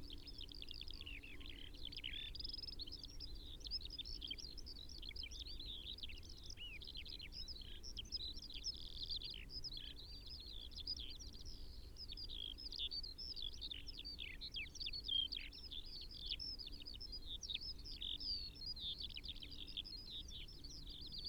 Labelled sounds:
Eurasian Skylark (Alauda arvensis)
- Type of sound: song